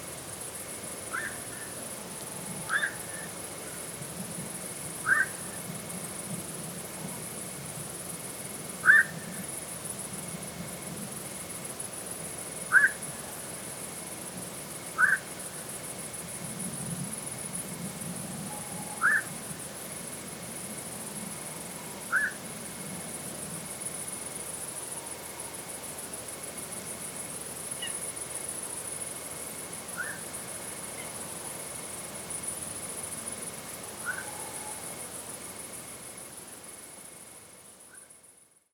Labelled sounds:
Black-crowned Night Heron (Nycticorax nycticorax)
- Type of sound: nocturnal flight call
- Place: Chassey, Côte-d'Or, Bourgogne-Franche-Comté, France
- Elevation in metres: 320
- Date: 2021-09-11 20:48